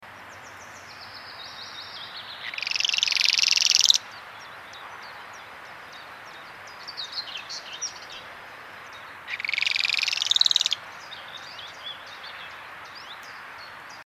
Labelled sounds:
Common Grasshopper Warbler (Locustella naevia)
- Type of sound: song
- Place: Sashul, Knokke-Heist, West-Vlaanderen, Belgium
- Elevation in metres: 10
- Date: 2015-05-01
- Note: Aberrant song? This was the natural vocalization